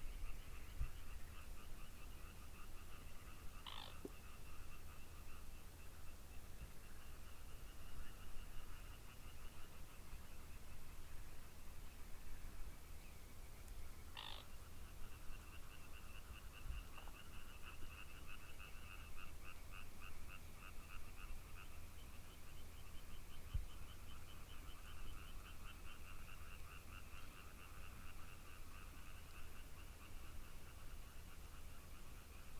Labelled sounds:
Baillon's Crake (Zapornia pusilla)
- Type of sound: call